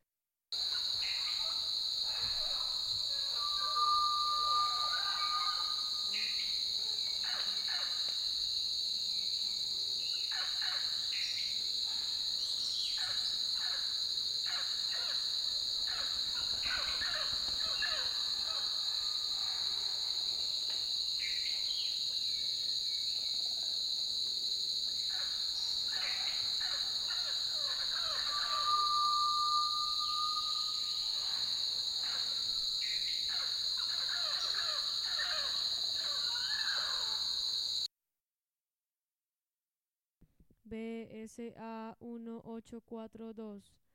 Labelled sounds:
Cinereous Tinamou (Crypturellus cinereus)
- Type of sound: song
- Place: PNN Chiribiquete, Solano, Caquetá, Colombia
- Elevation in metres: 350
- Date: 2000-01-01